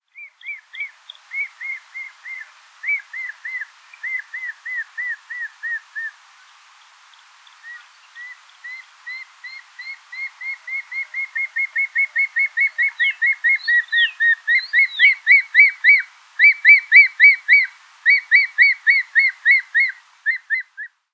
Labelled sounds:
Spotted Thick-knee (Burhinus capensis)
- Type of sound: call
- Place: Klerksdorp, Southern DC, North West, South Africa
- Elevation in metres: 1300
- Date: 2019-09-05 16:00
- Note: Bird calling overhead in flight